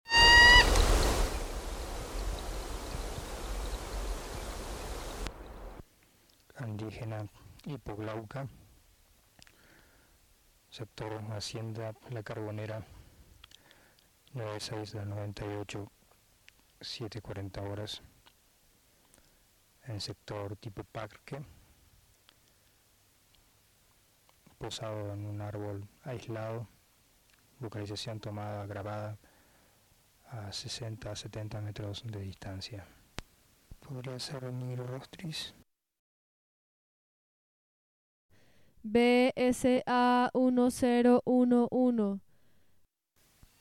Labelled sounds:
Grey-breasted Mountain Toucan (Andigena hypoglauca)
- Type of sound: song
- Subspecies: hypoglauca
- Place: Área La Ceja/Toche, Colombia
- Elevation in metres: 2800
- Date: 1998-06-09